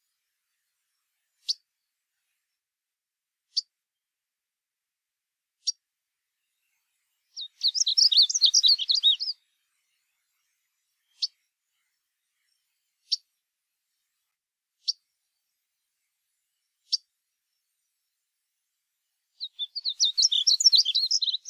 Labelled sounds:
Painted Bunting (Passerina ciris)